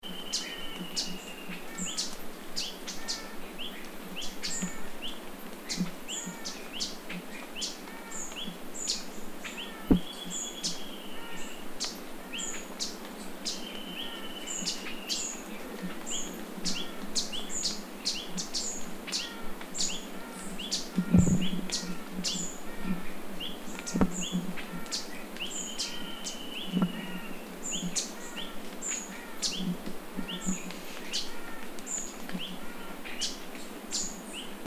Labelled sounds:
Buff-throated Warbling Finch (Microspingus lateralis)
- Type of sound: call
- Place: Serra do Lopo, Extrema, Minas Gerais State, Brazil
- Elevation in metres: 1600
- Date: 2013-03-30 11:00